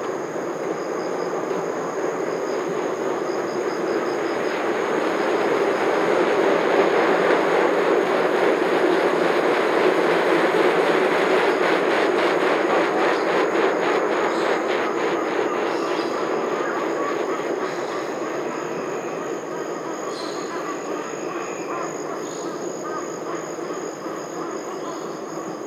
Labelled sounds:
Blyth's Hornbill (Rhyticeros plicatus)
- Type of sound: call